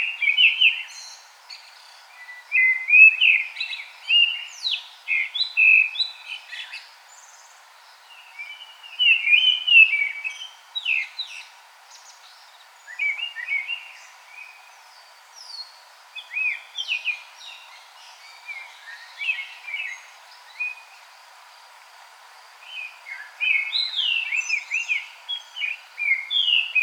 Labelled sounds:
Grey-winged Blackbird (Turdus boulboul)
- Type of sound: dawn song